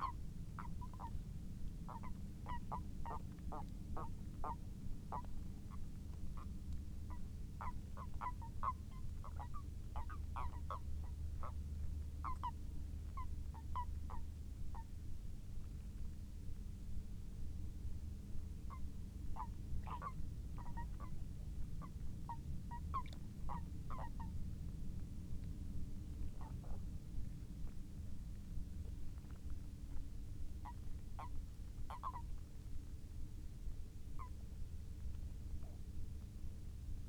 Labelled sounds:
Common Toad (Bufo bufo)
- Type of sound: advertisement call